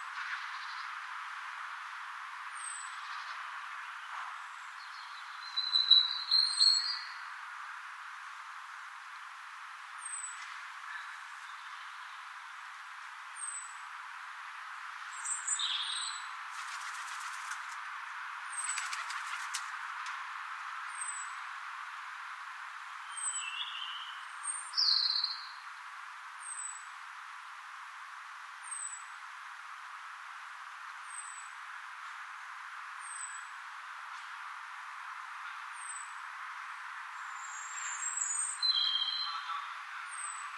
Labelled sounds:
European Robin (Erithacus rubecula)
- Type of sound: song